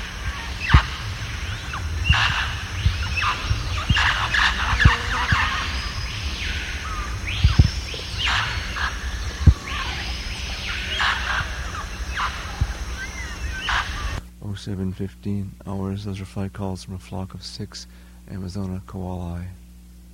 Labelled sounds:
Kawall's Amazon (Amazona kawalli)
- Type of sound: call